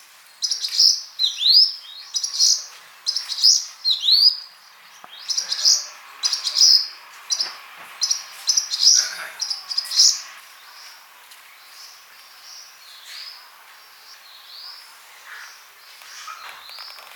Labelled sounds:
Wire-tailed Swallow (Hirundo smithii)
- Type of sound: call